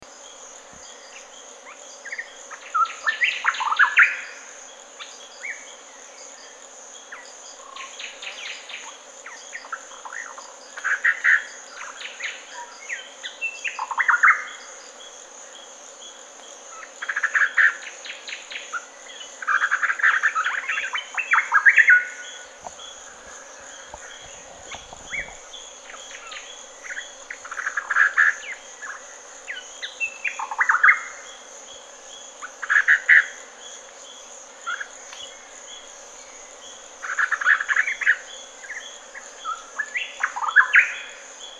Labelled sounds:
Eastern Nicator (Nicator gularis)
- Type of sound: song
- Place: Mokwazi Forest, nr Chibaka, Nkhata Bay, Northern Region, Malawi
- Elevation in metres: 600
- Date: 2015-12-03 06:28